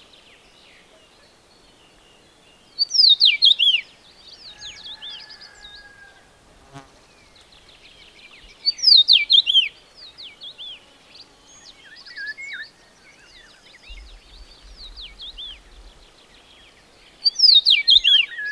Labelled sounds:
Common Rosefinch (Carpodacus erythrinus)
- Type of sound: song